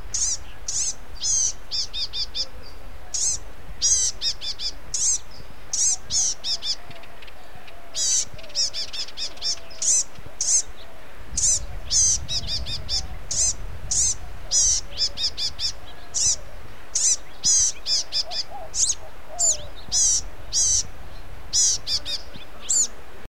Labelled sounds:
Blue-grey Gnatcatcher (Polioptila caerulea)
- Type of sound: call